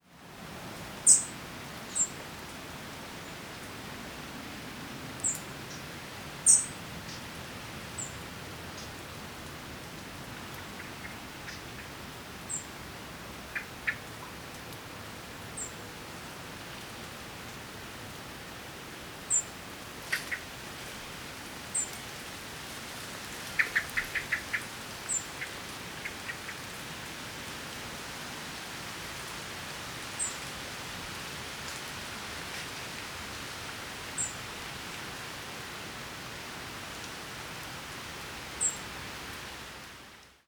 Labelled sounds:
European Robin (Erithacus rubecula)
- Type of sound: call
- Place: Santiago (near Tavira), Tavira, Faro, Portugal
- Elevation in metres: 10
- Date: 2019-10-14 10:02